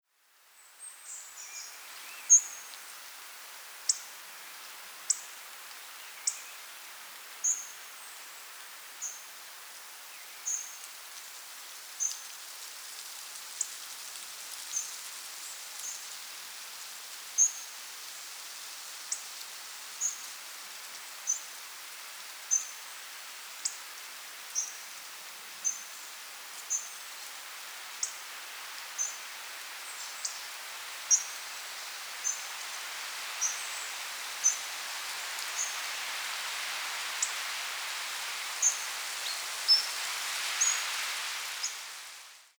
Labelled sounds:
Hawfinch (Coccothraustes coccothraustes)
- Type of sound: call
- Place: Naturpark Stromberg-Heuchelberg, Baden-Württemberg, Germany
- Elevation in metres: 380
- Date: 2015-03-02
- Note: Windy with stronger gusts. Afternoon in mixed forest